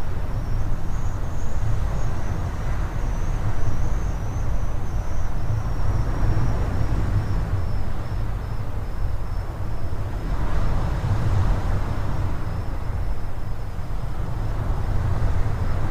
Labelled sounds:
White-rumped Swift (Apus caffer)